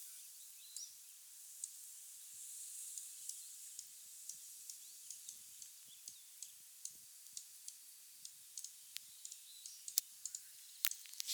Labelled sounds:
Dark-eyed Junco (Junco hyemalis)
- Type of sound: alarm call
- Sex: male
- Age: adult
- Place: Cedarville, Modoc County, California, United States
- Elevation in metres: 1900
- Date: 2023-06-23 15:30